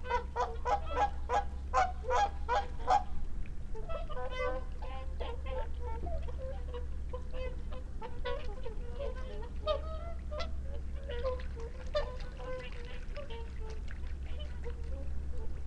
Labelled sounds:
Whooper Swan (Cygnus cygnus)